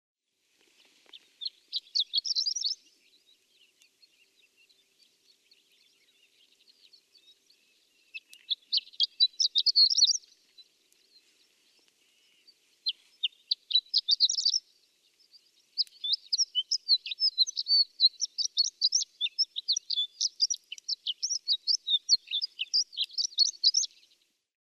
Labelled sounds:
Horned Lark (Eremophila alpestris)
- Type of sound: song
- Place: Er La pass, Qinghai, China
- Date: 2019-07-11 08:00